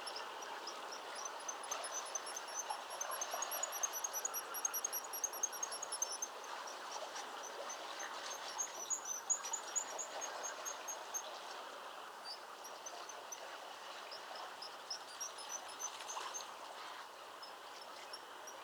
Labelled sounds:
Black Guillemot (Cepphus grylle)